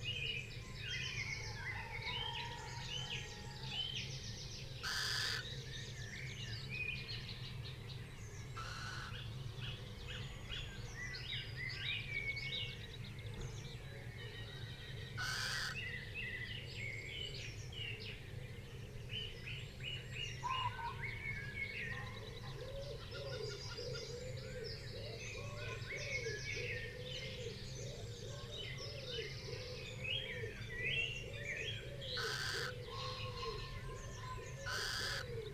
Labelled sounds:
Little Owl (Athene noctua)
- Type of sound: call